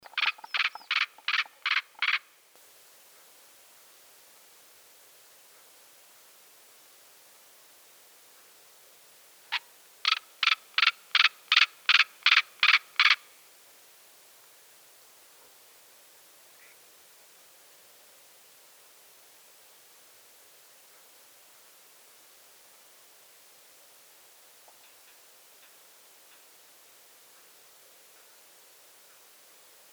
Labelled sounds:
Northern Black Korhaan (Afrotis afraoides)
- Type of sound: song
- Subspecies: afraoides
- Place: Koa Dunes (near Aggeneys), Namakwa, Northern Cape, South Africa
- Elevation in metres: 850
- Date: 2019-10-25 05:33